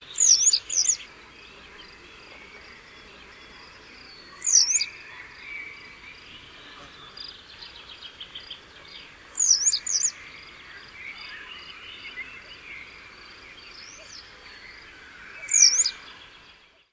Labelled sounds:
Western Yellow Wagtail (Motacilla flava)
- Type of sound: song
- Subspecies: flava
- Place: Biebrza Marshes, Dluga Luka, Poland
- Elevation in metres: 100
- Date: 2011-05-26 07:00